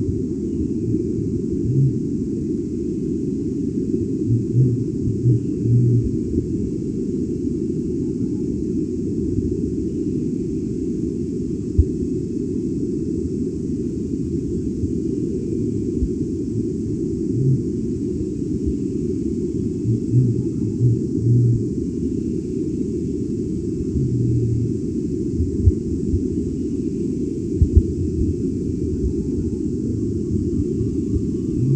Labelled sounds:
Blue-billed Curassow (Crax alberti)
- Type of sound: booming